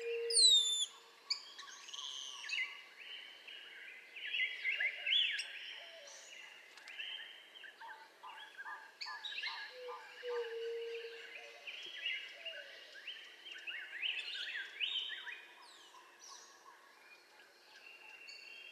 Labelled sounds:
Thick-billed Kingbird (Tyrannus crassirostris)
- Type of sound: call